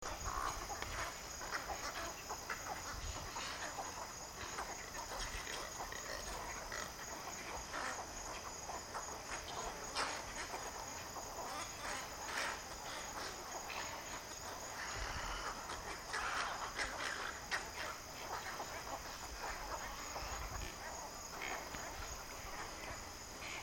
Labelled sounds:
Western Cattle Egret (Bubulcus ibis)
- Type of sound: call
- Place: El Zamorano, San Antonio de Oriente, Departamento de Francisco Morazán, Honduras
- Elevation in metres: 750
- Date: 2018-11-29 18:30
- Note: Multiple contact calls from many birds at a nighttime roost. Recorded with an Olympus digital voice recorder ws-853